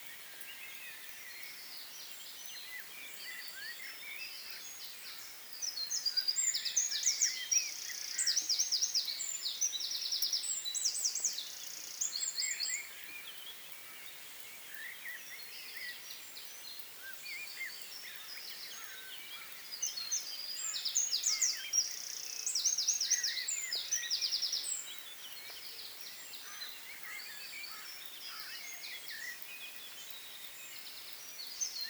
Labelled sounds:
Eurasian Wren (Troglodytes troglodytes)
- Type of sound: song